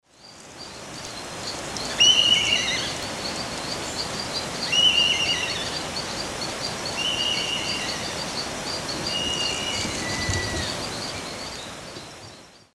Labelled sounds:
Grey-lined Hawk (Buteo nitidus)
- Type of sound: flight call
- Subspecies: nitidus
- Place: Guayas: Cerro Blanco, Ecuador
- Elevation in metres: 300
- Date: 1998-12-10 11:50